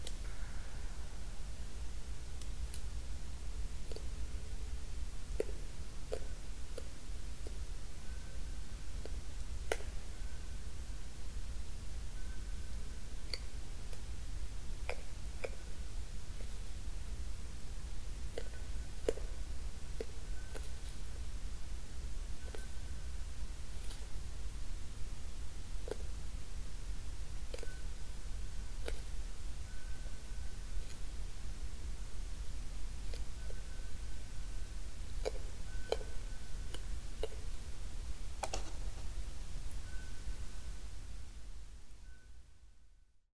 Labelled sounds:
Western Capercaillie (Tetrao urogallus)